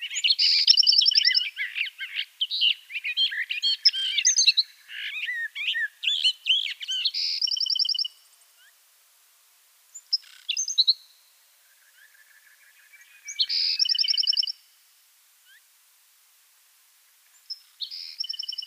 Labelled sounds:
Grey Thrasher (Toxostoma cinereum)
- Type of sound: song